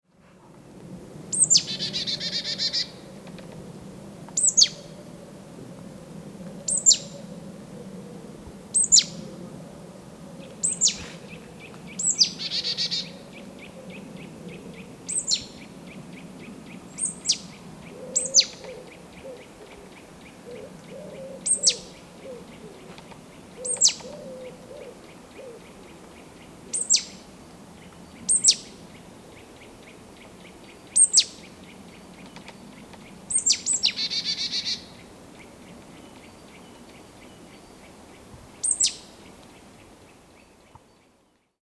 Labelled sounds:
Marsh Tit (Poecile palustris)
- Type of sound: alarm call
- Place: Naturpark Stromberg-Heuchelberg, Baden-Württemberg, Germany
- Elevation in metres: 400
- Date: 2015-02-16
- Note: Late morning in deciduous forest. Snow